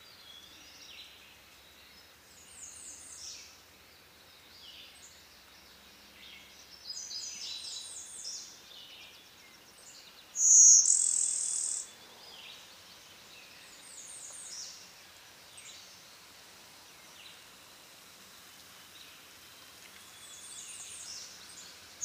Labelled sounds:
Blue-winged Warbler (Vermivora cyanoptera)
- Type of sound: song